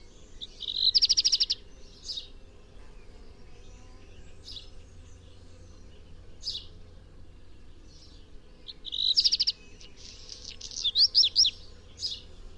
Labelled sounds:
Black Redstart (Phoenicurus ochruros)
- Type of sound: song
- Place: Prieuré de Marcevol, Arboussols, Pyrénées-Orientales, Occitanie, France
- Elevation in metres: 550
- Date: 2017-05-25 07:30